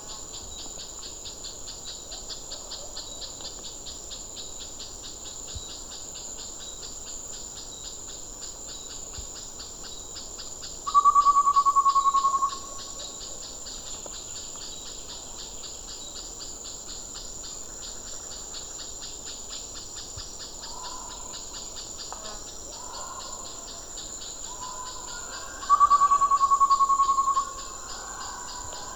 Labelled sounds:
Amazonian Pygmy Owl (Glaucidium hardyi)
- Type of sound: song